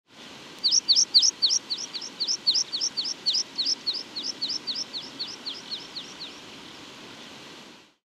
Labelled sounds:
Water Pipit (Anthus spinoletta)
- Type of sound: song
- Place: Le Monêtier-les-Bains, Hautes-Alpes, Provence-Alpes-Côte d'Azur, France
- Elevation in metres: 2100
- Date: 2011-05-19